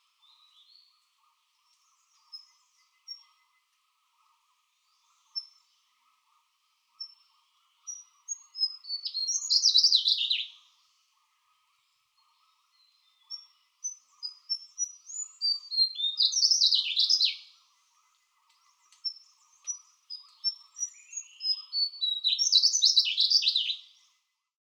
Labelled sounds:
Slaty-bellied Tesia (Tesia olivea)
- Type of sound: song